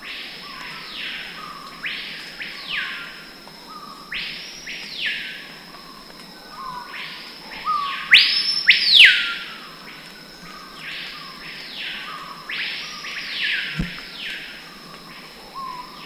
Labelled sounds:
Screaming Piha (Lipaugus vociferans)
- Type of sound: song